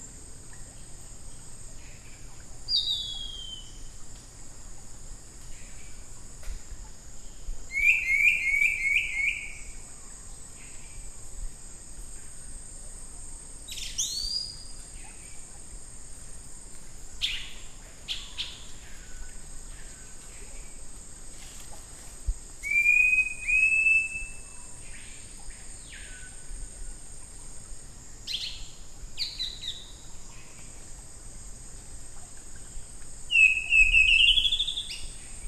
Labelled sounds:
Lawrence's Thrush (Turdus lawrencii)
- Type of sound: song